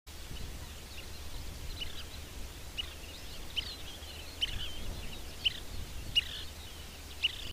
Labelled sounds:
Kentish Plover (Charadrius alexandrinus)
- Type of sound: flight call
- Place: brazo del este, sevilla, andalucía, Spain
- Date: 2016-05-20